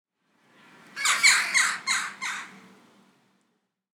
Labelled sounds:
Western Jackdaw (Coloeus monedula)
- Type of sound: flight call
- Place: Cordes-sur-Ciel, Tarn, Occitanie, France
- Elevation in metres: 280
- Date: 2022-09-24 14:25